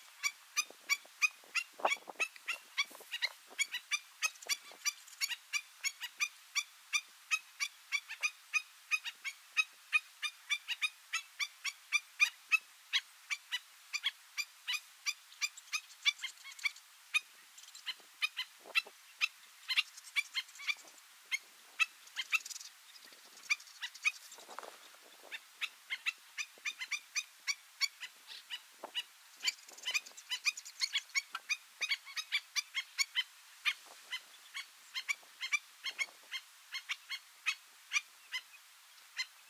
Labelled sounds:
Black-necked Stilt (Himantopus mexicanus)
- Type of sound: call
- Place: Bear River Migratory Bird Refuge, Box Elder County, UT, United States
- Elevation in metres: 1300
- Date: 2015-08-08 12:55
- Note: 2 birds calling. High Pass filter (1000Hz; 24 dB rolloff). Amplified (10dB)